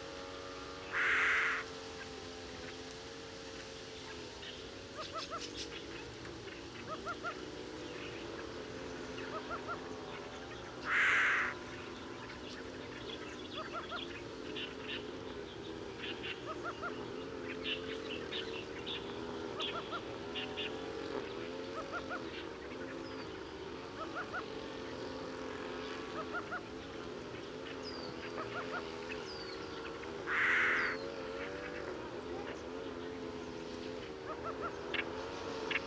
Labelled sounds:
Eurasian Hoopoe (Upupa epops)
- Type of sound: call